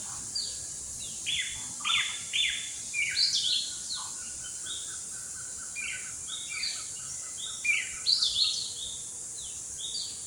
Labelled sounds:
Scarlet-rumped Cacique (Cacicus microrhynchus)
- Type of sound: song
- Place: Pipeline Road, Soberania National Park, Panama
- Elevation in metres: 70
- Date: 2020-08-13 08:56